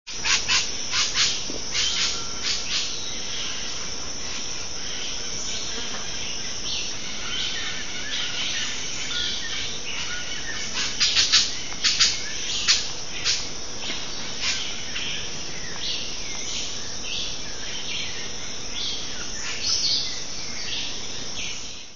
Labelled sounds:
Red-throated Ant Tanager (Habia fuscicauda)
- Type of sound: call
- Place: El Chocoyero, Ticuantepe, Managua, Nicaragua
- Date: 2003-06-13